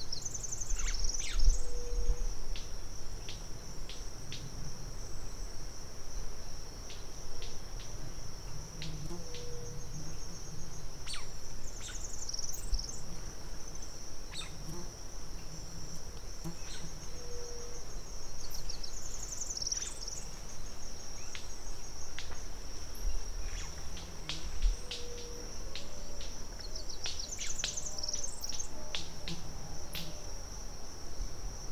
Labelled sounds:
Tropical Parula (Setophaga pitiayumi)
- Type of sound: song